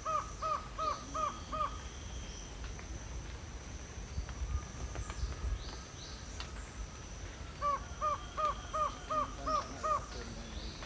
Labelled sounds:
White-shouldered Antshrike (Thamnophilus aethiops)
- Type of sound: song